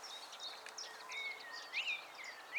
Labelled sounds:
Eurasian Tree Sparrow (Passer montanus)
- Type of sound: flight call
- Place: Wijk bij Duurstede, Wijk bij Duurstede, Utrecht, Netherlands
- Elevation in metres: 5
- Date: 2020-04-04 8:46
- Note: Olympus LS 12 with 2 Primo EM172 mics. Three flight calls of a single individual; spring migration